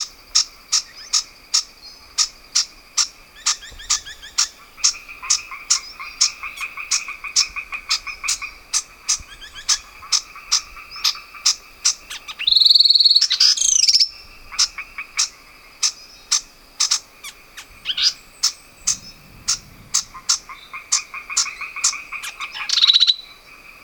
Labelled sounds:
Mountain Tailorbird (Phyllergates cucullatus)
- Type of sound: alarm call
- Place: North Taliabu, Kepulauan Sula, North Maluku, Indonesia
- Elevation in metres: 800
- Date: 2013-12-06 15:00
- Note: Slight noise removal. Agitated, responding to playback. Same bird as XC176883